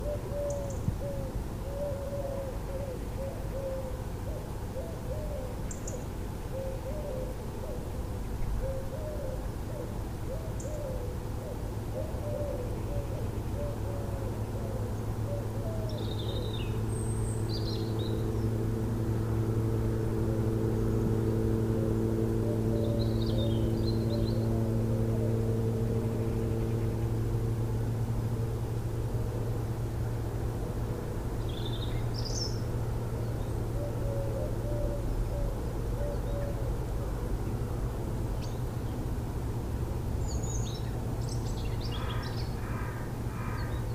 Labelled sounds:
European Robin (Erithacus rubecula)
- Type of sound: call
- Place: Roosendaal, Roosendaal, Noord-Brabant, Netherlands
- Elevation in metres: 10
- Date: 2020-09-02 06:53